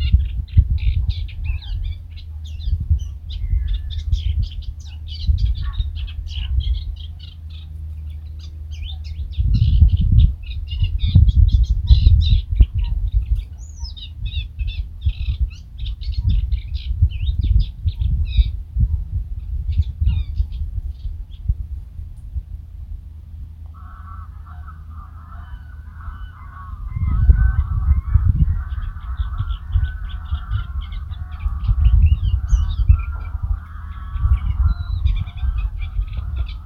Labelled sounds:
Moustached Warbler (Acrocephalus melanopogon)
- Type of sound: song